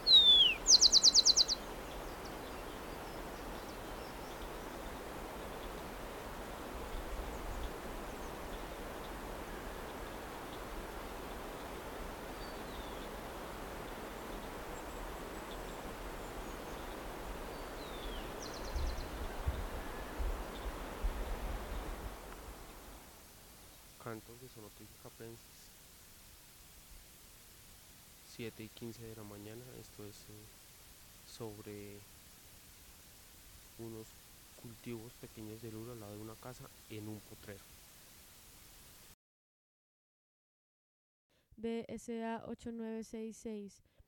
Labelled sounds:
Rufous-collared Sparrow (Zonotrichia capensis)